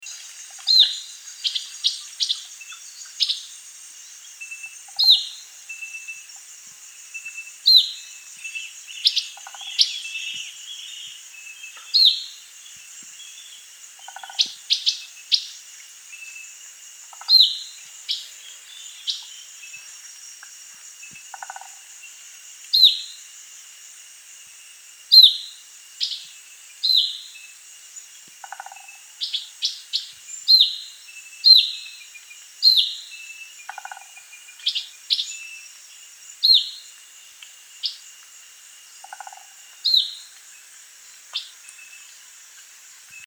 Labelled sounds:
Johanna's Sunbird (Cinnyris johannae)
- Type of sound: call
- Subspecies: fasciatus
- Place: Ankasa NR, Ghana
- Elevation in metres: 100
- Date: 2016-04-10